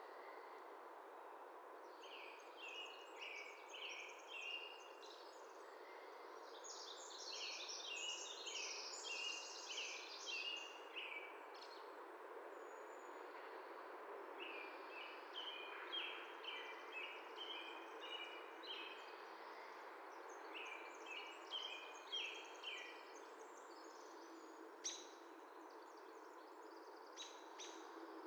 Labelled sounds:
American Robin (Turdus migratorius)
- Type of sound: song